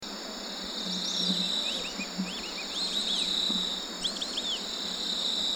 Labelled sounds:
White-faced Whistling Duck (Dendrocygna viduata)
- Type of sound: flight call
- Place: FEENA, Rio Claro, São Paulo, Brazil
- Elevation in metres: 600
- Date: 2012-06-13 08:00
- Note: FNJV 30254